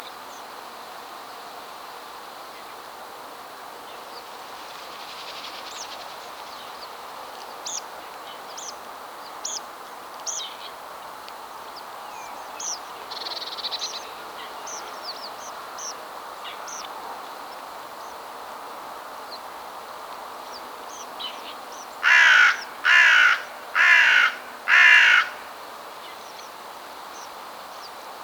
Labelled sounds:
Tree Pipit (Anthus trivialis)
- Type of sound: flight call
- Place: Davron, Yvelines, Île-de-France, France
- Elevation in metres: 110
- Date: 2021-08-25 06:00